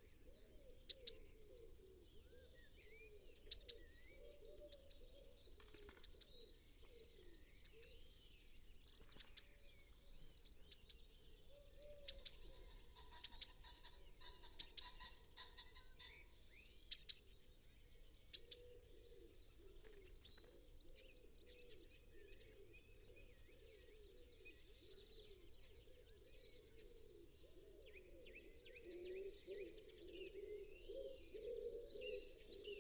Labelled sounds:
Eurasian Blue Tit (Cyanistes caeruleus)
- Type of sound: song